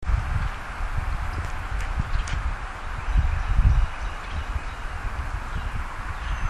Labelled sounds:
Western Tanager (Piranga ludoviciana)
- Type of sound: call
- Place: 3 (near Marrero), Jefferson Parish, Louisiana, United States
- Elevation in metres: 1
- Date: 2016-03-03 08:00